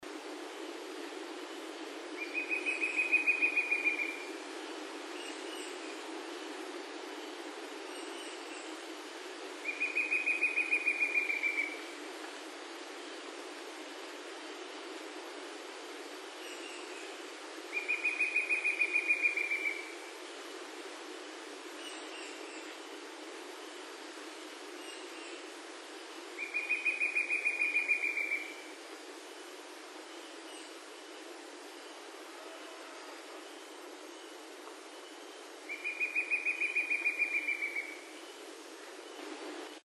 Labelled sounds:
East Amazonian Fire-eye (Pyriglena leuconota)
- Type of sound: song
- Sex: male
- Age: adult
- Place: Mata do Cedro, Rio Largo, State of Alagoas, Brazil
- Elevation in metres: 150
- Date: 2010-07-25 17:00